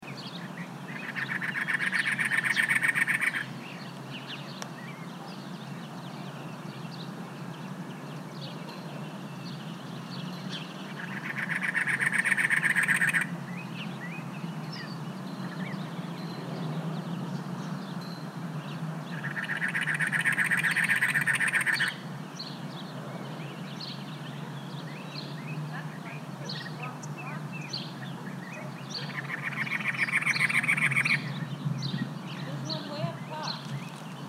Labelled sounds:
Cactus Wren (Campylorhynchus brunneicapillus)
- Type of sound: song
- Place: Santa Rita & Water St, Tucson, Pima County, Arizona, United States
- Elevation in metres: 750
- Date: 2019-03-21 09:09